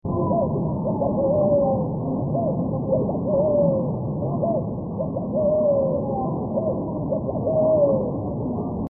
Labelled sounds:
Red-billed Pigeon (Patagioenas flavirostris)
- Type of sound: song
- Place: Barra de Santiago, Jujutla, Ahuachapan, El Salvador
- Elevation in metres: 10
- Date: 2014-05-15 11:30